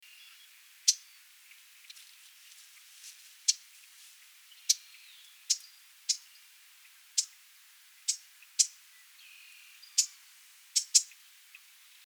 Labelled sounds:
Marsh Wren (Cistothorus palustris)
- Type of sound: call
- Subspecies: paludicola
- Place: Boulder, Boulder County, Colorado, United States
- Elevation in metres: 1600
- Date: 2014-10-25 07:42
- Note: A "Western" Marsh Wren (subspecies-group paludicola) at Walden Ponds, eastern Boulder County